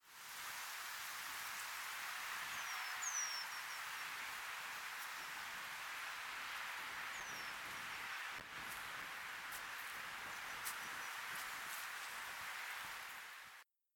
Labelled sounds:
Eurasian Penduline Tit (Remiz pendulinus)
- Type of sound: call
- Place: Gent, Oost-Vlaanderen, Vlaanderen, Belgium
- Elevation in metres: 10
- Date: 2019-12-24 12:30